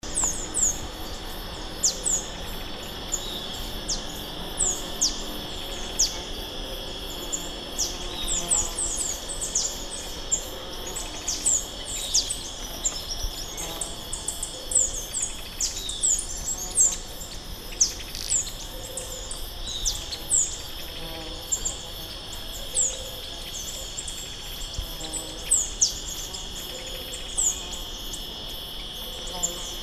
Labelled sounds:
Gilt-edged Tanager (Tangara cyanoventris)
- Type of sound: flight call
- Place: Sao Jose dos Campos, state of Sao Paulo, Brazil
- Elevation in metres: 700
- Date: 2011-06-22 11:30